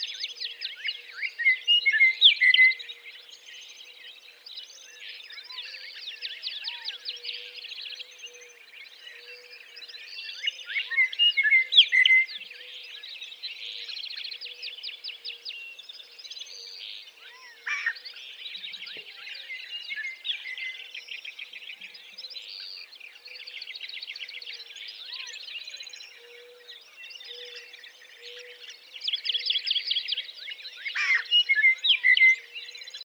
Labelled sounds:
Scaled Quail (Callipepla squamata)